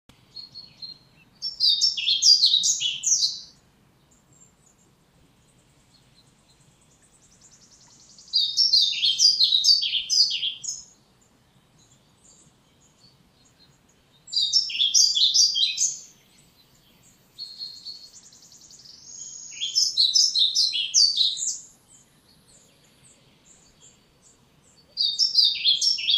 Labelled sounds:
European Pied Flycatcher (Ficedula hypoleuca)
- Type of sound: song
- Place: Oder-Spree (near Neuzelle), Brandenburg, Germany
- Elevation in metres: 100
- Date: 2015-06-04 05:05